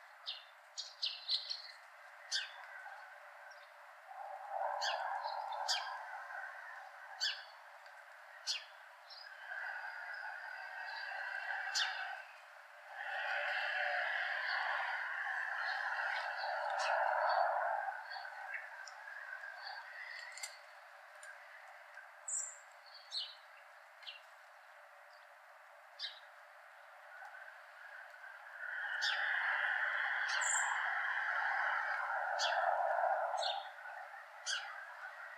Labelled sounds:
Eurasian Tree Sparrow (Passer montanus)